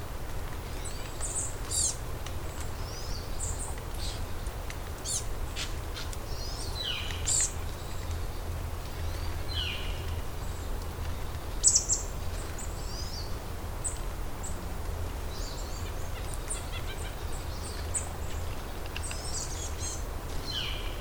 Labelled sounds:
Chestnut-backed Chickadee (Poecile rufescens)
- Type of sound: call